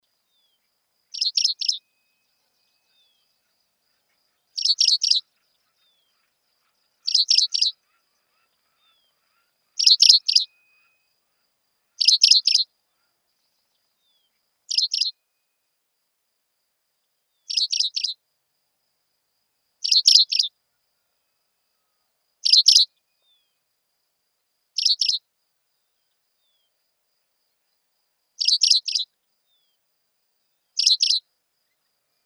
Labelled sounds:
African Pipit (Anthus cinnamomeus)
- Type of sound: song
- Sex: male
- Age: adult
- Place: JB Marks Local Municipality (near Potchefstroom), Southern DC, North West, South Africa
- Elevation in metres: 1500
- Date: 1965-12-15 07:00